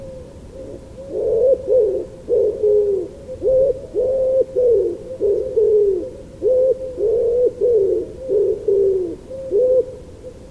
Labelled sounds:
Common Wood Pigeon (Columba palumbus)
- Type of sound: call
- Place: Roosendaal, Roosendaal, Noord-Brabant, Netherlands
- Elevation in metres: 10
- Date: 2020-09-06 10:28